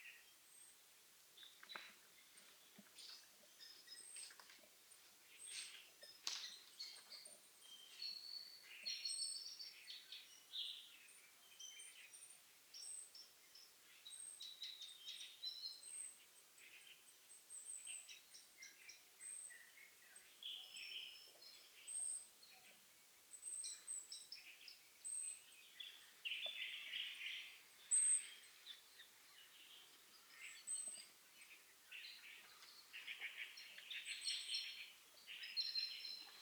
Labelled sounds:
Goldcrest (Regulus regulus)
- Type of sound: call
- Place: Haiwan Forest Park, Fengxian, Shanghai, China
- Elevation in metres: 0
- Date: 2024-01-06 14:22